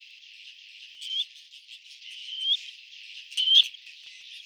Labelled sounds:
Black-necked Grebe (Podiceps nigricollis)
- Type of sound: call
- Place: Comuna Pardina, Județul Tulcea, Romania
- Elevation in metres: 0
- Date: 2014-06-27 06:30